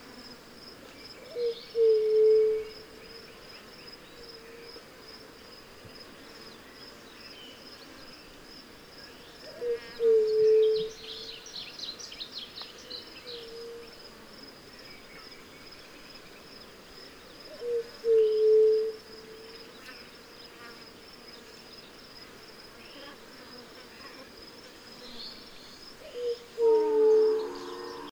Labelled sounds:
White-tipped Dove (Leptotila verreauxi)
- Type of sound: song